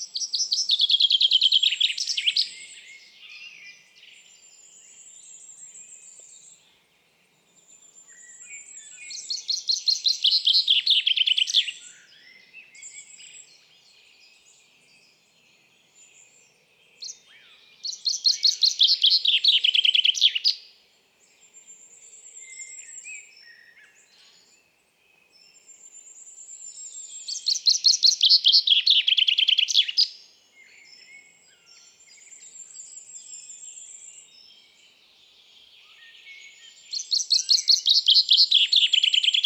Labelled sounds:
Common Chaffinch (Fringilla coelebs)
- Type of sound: song